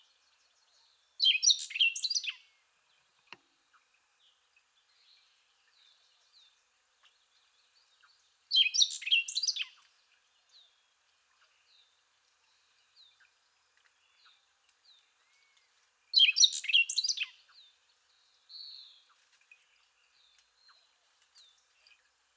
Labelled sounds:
Orange-billed Nightingale-Thrush (Catharus aurantiirostris)
- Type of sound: song
- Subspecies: melpomene
- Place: San Pablo Etla, Oaxaca, Mexico
- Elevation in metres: 1700
- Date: 2021-04-18 08:30